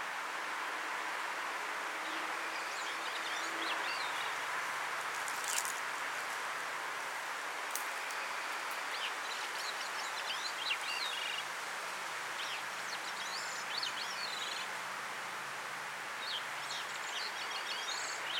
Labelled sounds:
Grey-cheeked Thrush (Catharus minimus)